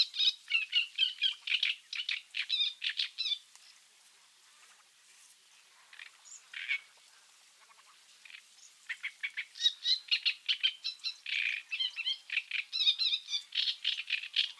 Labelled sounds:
Great Reed Warbler (Acrocephalus arundinaceus)
- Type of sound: song